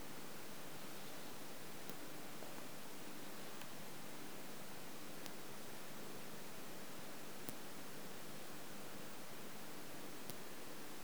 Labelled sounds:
Speckled Bush-cricket (Leptophyes punctatissima)
- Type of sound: calling song
- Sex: male
- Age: adult
- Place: Lefkas, Vasiliki, Greece
- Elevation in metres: 10
- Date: 1980-07-21
- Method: studio recording
- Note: Filename: lepu8001_250.wav; light: position-detection lamp; tape no.: R80-4; oder CH0742